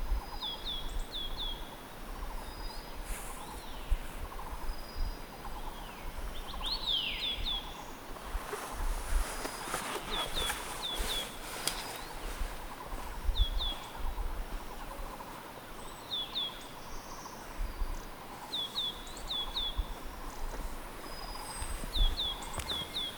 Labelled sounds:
Yellow Tit (Machlolophus holsti)
- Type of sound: song